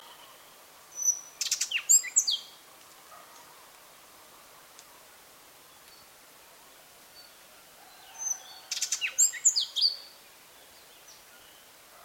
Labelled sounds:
White-bellied Bush Chat (Saxicola gutturalis)
- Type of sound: song
- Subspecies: luctuosus
- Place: Otan, Semau Island, Indonesia
- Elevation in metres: 50
- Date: 2012-08-12 07:00